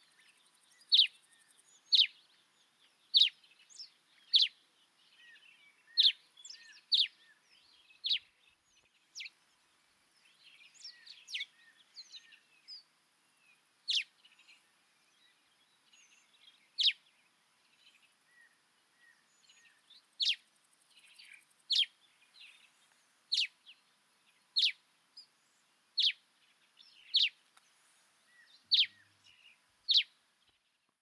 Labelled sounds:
Kenya Sparrow (Passer rufocinctus)
- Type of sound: call